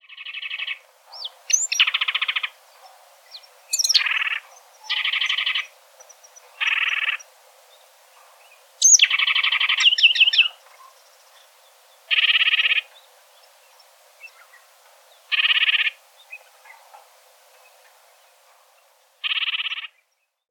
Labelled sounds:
Ashy Tit (Melaniparus cinerascens)
- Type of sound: call, windmill
- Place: City of Matlosana (near Klerksdorp), Southern DC, North West, South Africa
- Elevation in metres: 1400
- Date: 2021-05-02 16:00